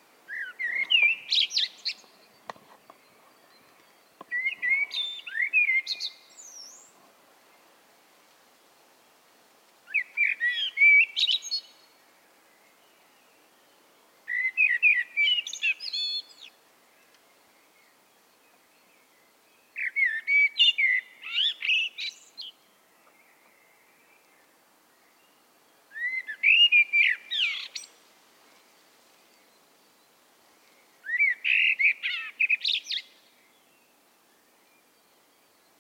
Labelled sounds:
Common Blackbird (Turdus merula)
- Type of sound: song